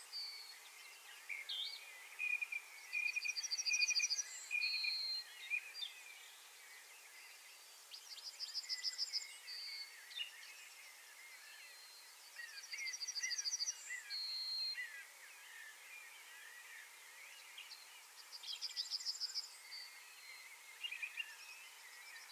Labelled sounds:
Yellowhammer (Emberiza citrinella)
- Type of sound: song